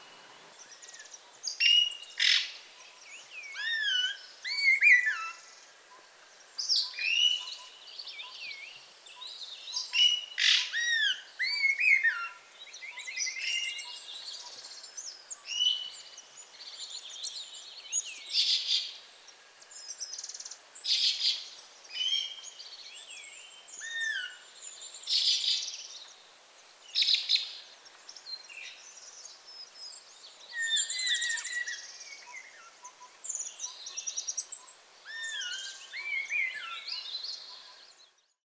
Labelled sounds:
Yellow-billed Blue Magpie (Urocissa flavirostris)
- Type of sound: call
- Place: Upper Mandala road, Arrunachal Pradesh, India
- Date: 2018-04-05 07:00